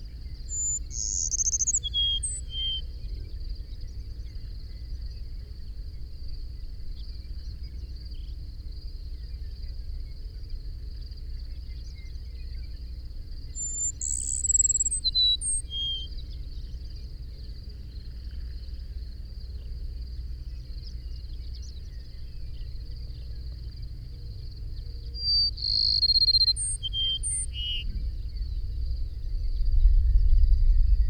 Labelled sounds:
Cassin's Sparrow (Peucaea cassinii)
- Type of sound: song